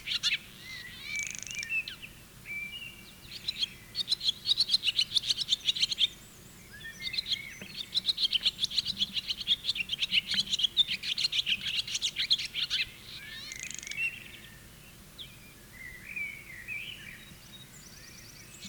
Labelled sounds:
Barn Swallow (Hirundo rustica)
- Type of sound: song